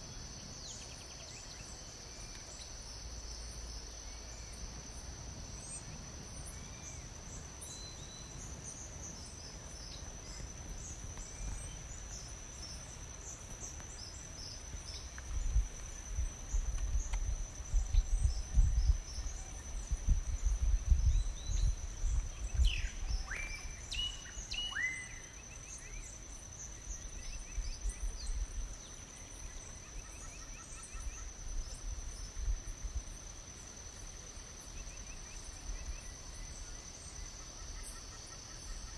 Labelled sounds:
Melodious Blackbird (Dives dives)
- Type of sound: song